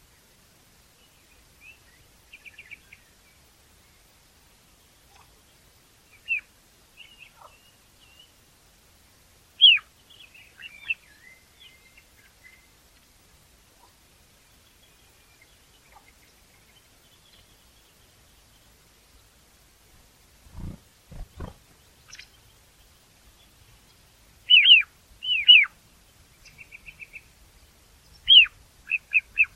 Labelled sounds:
Little Ringed Plover (Charadrius dubius)